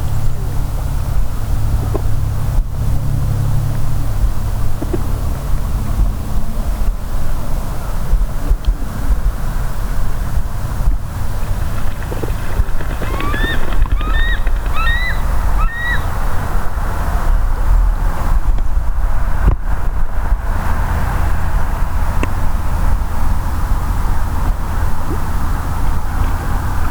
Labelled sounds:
Bald Eagle (Haliaeetus leucocephalus)
- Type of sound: call